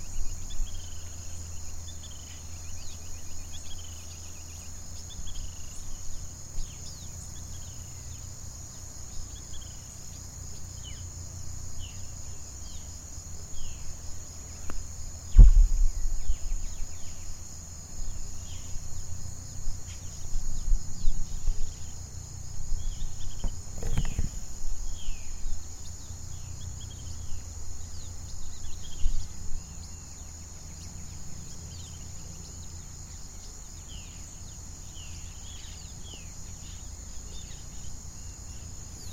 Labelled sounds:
Dark-breasted Spinetail (Synallaxis albigularis)
- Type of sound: song